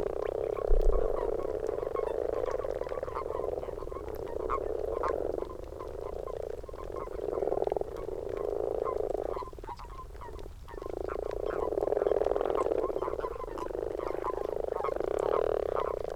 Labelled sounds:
Common Frog (Rana temporaria)
- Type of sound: advertisement call